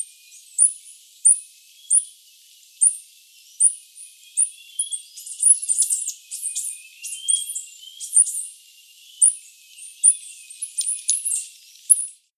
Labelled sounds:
Blue-and-black Tanager (Tangara vassorii)
- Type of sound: call
- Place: Cajanuma, Podocarpus NP, Ecuador
- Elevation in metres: 2500
- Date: 2014-12-21 10:30